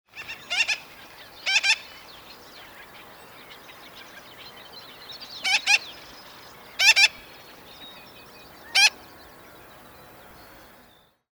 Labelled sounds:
Gull-billed Tern (Gelochelidon nilotica)
- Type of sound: flight call
- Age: adult
- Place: Salton Sea - Rock Hill Trail, Imperial County, California, United States
- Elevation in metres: -70
- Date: 2021-04-19 06:21